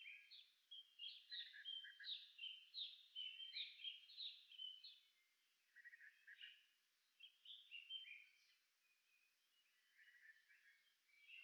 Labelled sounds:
Black Bulbul (Hypsipetes leucocephalus)
- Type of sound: call